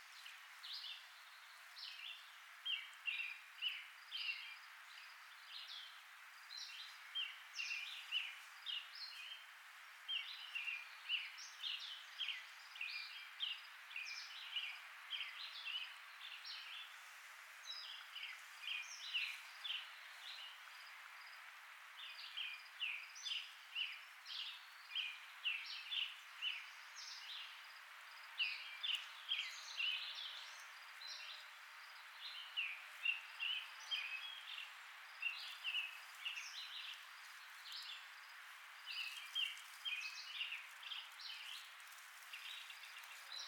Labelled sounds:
Red-eyed Vireo (Vireo olivaceus)
- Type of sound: song
- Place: Frank SWA, Larimer County, Colorado, United States
- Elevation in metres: 1500
- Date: 2017-06-06 06:10
- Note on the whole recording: Riparian cottonwoods and willows along the Cache La Poudre River. Recording high-pass filtered